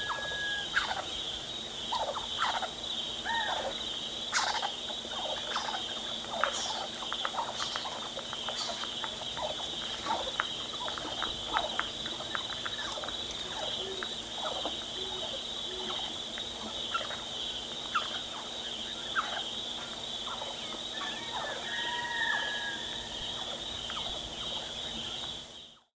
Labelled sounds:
Western Screech Owl (Megascops kennicottii)
- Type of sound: call